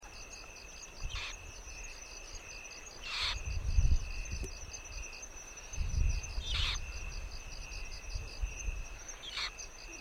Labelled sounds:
Swinhoe's Storm Petrel (Hydrobates monorhis)
- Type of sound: call, song
- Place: Qingdao, Shandong, China
- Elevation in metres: 10
- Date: 2018-09-22 21:00